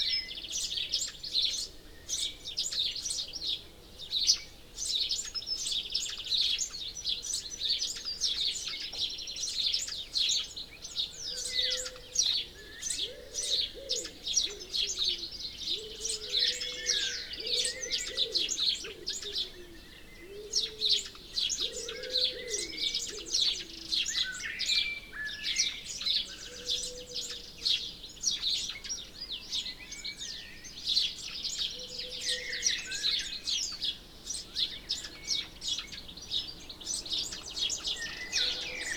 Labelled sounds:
Eurasian Tree Sparrow (Passer montanus)
- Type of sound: call